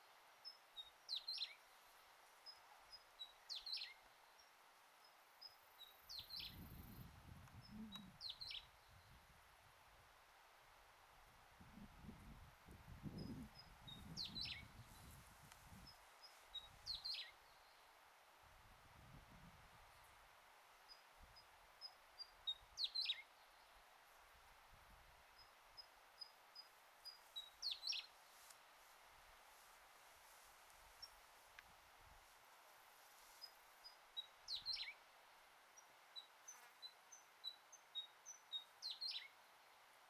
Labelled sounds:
Rufous Bristlebird (Dasyornis broadbenti)
- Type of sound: song